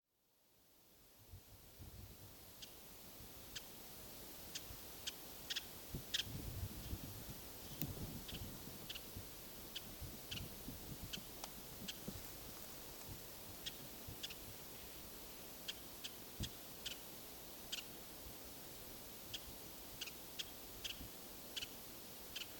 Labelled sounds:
Plain Leaf Warbler (Phylloscopus neglectus)
- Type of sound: call
- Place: Wadi Shis, Oman
- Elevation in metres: 320
- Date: 2022-02-14 07:00